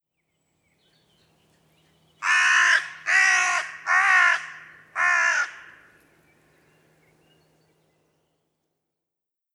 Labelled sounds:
Hooded Crow (Corvus cornix)
- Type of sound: call
- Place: Skärjavan, Rönnholm, Nordmaling Municipality, Västerbottens län, Sweden
- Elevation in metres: 10
- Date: 2021-05-12 08:00